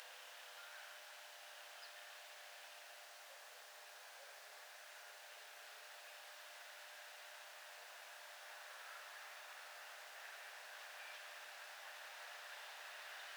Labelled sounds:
Ortolan Bunting (Emberiza hortulana)
- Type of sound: flight call, nocturnal flight call
- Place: Aljarafe (near Sanlúcar la Mayor), Sevilla, Andalucía, Spain
- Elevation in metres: 140
- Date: 2023-11-01 02:40
- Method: in the hand